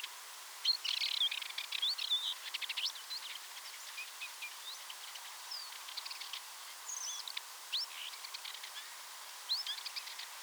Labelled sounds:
Dartford Warbler (Curruca undata)